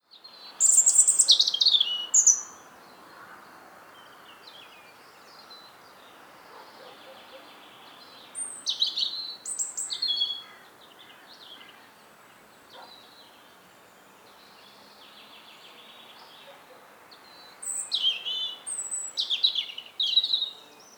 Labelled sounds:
European Robin (Erithacus rubecula)
- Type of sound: song
- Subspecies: rubecula
- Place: Lavigerie, Cantal, Auvergne-Rhône-Alpes, France
- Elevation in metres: 1400
- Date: 2017-05-24 09:35